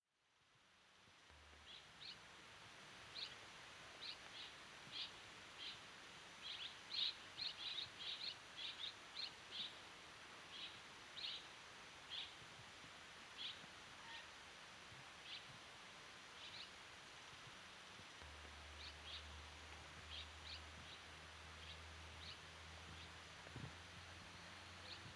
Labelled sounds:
Red-rumped Swallow (Cecropis daurica)
- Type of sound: flight call
- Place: Achaia, Western Greece, Peloponnisos Dytiki Ellada ke Ionio, Greece
- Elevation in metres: 10
- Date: 2017-08-02 08:09
- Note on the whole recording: small flock of about 15 individuals